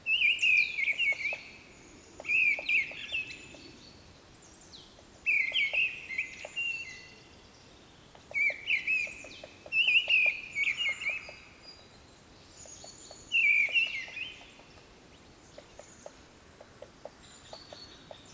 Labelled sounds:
Mistle Thrush (Turdus viscivorus)
- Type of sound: song